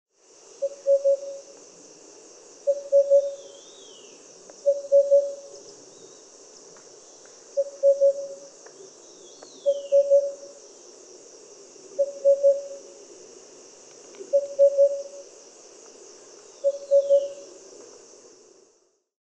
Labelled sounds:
Sunda Cuckoo (Cuculus lepidus)
- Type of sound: song
- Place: Area around Rafflesia Centre, Crocker Range, Sabah, Borneo, Malaysia
- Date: 2017-02-02 13:00